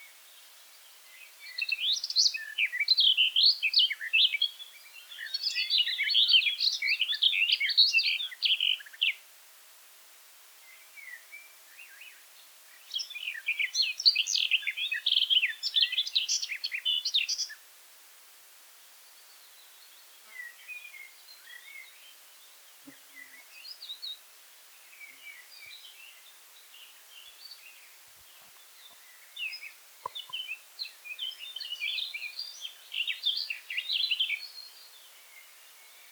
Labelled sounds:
Garden Warbler (Sylvia borin)
- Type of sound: song
- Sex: male
- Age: adult
- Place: Gmina Stary Sącz (near Stary Sącz), nowosądecki, Małopolskie, Poland
- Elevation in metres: 300
- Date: 2020-06-20 13:00